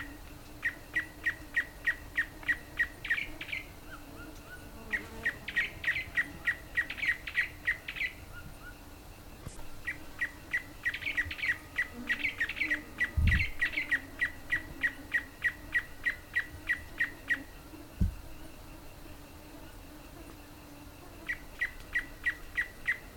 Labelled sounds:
Southern White-fringed Antwren (Formicivora grisea)